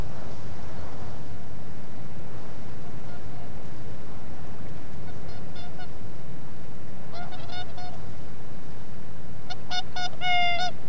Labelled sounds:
Whooper Swan (Cygnus cygnus)
- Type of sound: nocturnal flight call
- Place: Carne, Wexford, County Wexford, Ireland
- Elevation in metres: 0
- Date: 2022-11-05 02:30